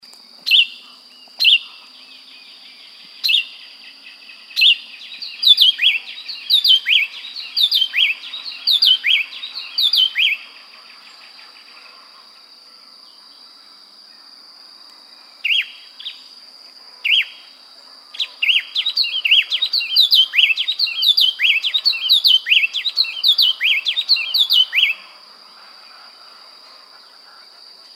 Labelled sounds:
Fawn-breasted Wren (Cantorchilus guarayanus)
- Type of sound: duet, song
- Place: Pousada Caiman, Miranda, MS, Brazil
- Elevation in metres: 120
- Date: 2006-07-02 07:00
- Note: From a pair, response to playback